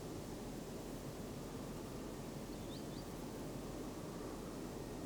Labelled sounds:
Green Sandpiper (Tringa ochropus)
- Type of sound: nocturnal flight call
- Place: Moeskroen, Henegouwen, Waals Gewest, Belgium
- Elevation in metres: 30
- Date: 2020-04-19 03:12